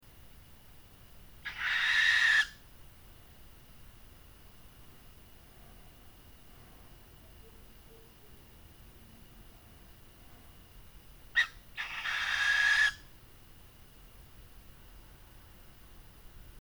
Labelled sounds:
Little Owl (Athene noctua)
- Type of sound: alarm call
- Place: Atessa, Provincia di Chieti, Abruzzo, Italy
- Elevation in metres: 240
- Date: 2018-08-20 01:40